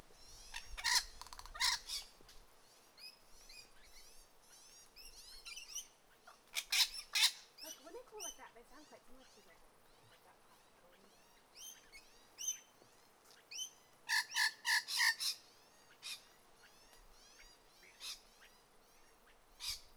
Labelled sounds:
Little Wattlebird (Anthochaera chrysoptera)
- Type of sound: call
- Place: Bear Gully Campground, Australia
- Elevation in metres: 10
- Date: 2024-01-31 10:00